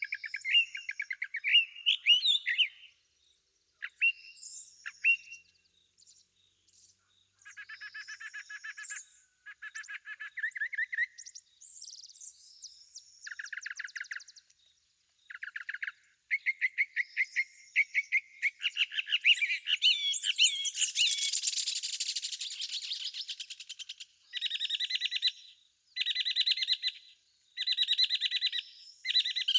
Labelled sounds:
Northern Mockingbird (Mimus polyglottos)
- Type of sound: song